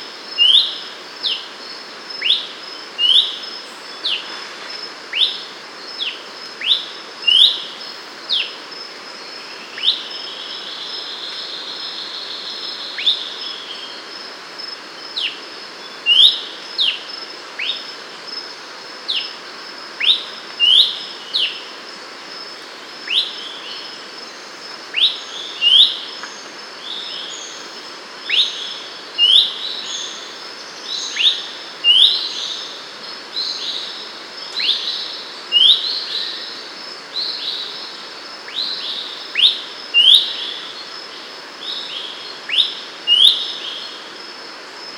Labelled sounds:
Horsfield's Babbler (Malacocincla sepiaria)
- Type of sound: song